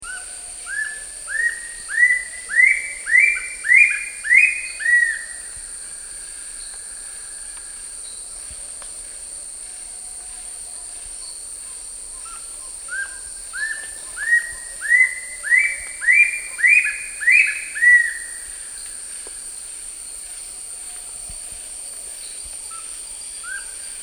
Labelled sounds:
White-eyed Attila (Attila bolivianus)
- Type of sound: song
- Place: Tambopata reserve, Peru
- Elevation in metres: 200
- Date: 2011-11-21